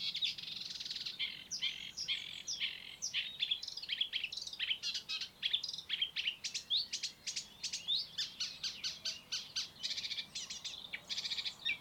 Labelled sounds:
Marsh Warbler (Acrocephalus palustris)
- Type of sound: song